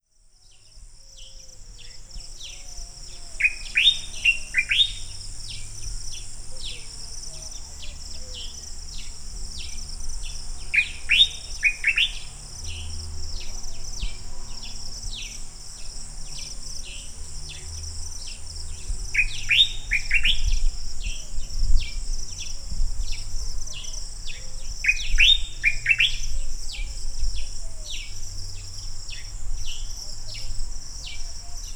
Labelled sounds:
Common Bulbul (Pycnonotus barbatus)
- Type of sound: song
- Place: Hans Botel Cottage, Kakum, Ghana
- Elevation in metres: 40
- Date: 2023-08-12 06:00
- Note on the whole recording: Calls at dawn from bird in dense tree in garden